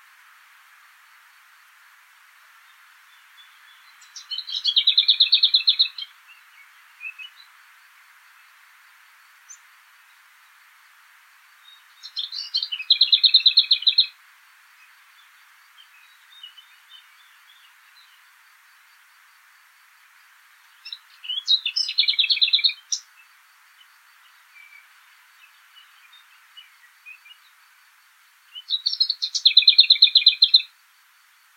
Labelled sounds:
Lesser Whitethroat (Curruca curruca)
- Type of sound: song